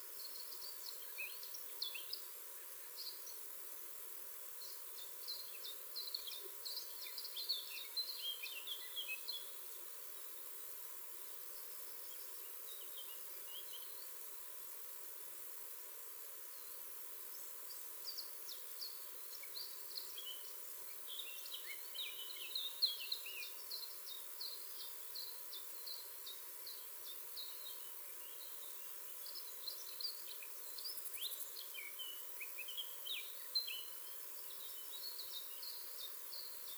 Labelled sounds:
Eurasian Blackcap (Sylvia atricapilla)
- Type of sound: song